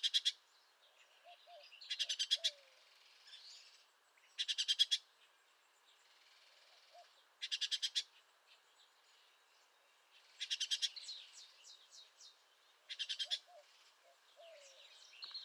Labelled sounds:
Bullock's Oriole (Icterus bullockii)
- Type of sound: begging call